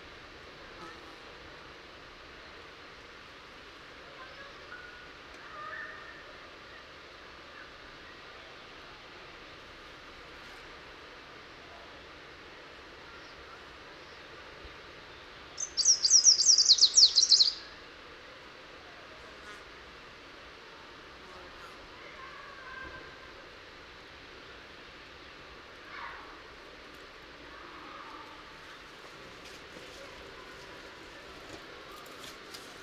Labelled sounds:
Greenish Warbler (Phylloscopus trochiloides)